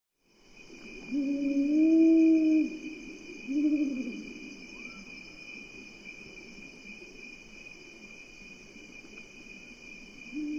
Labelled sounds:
Arabian Eagle-Owl (Bubo milesi)
- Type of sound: call, flight call, song
- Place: Khasur, Dhofar Governorate, Oman
- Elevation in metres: 260
- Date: 2023-01-25 19:30